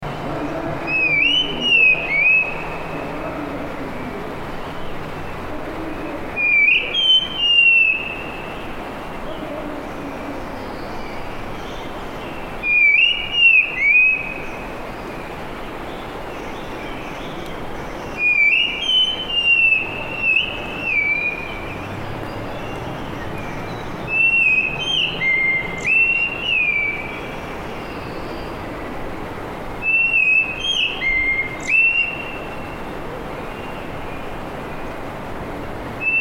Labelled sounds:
White-collared Blackbird (Turdus albocinctus)
- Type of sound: song
- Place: Chopta, Chamoli, Uttarakhand, India
- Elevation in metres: 2700
- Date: 2016-06-10 19:00